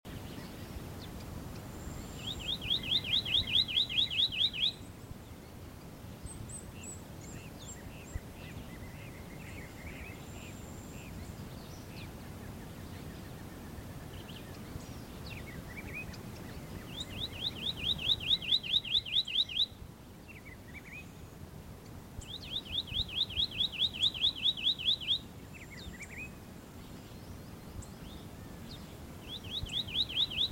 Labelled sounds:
Scrub Greenlet (Hylophilus flavipes)
- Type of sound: song
- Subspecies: acuticaudus
- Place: Embalse de Camatagua, Aragua, Venezuela
- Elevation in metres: 280
- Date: 1985-06-15